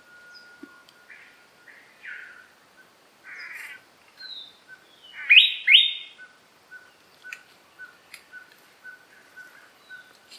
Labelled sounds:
Blue-backed Manakin (Chiroxiphia pareola)
- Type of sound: song